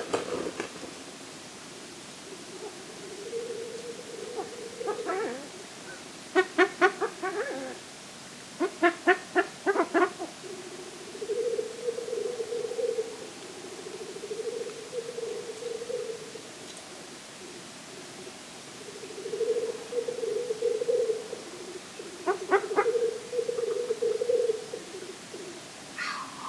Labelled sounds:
Black Grouse (Lyrurus tetrix)
- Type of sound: song